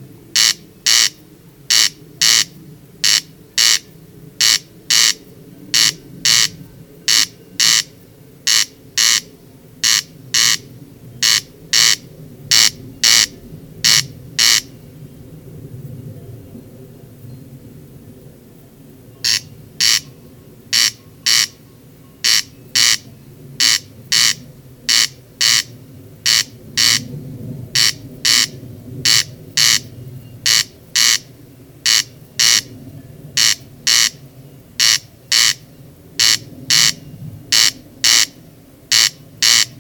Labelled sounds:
Corn Crake (Crex crex)
- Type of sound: song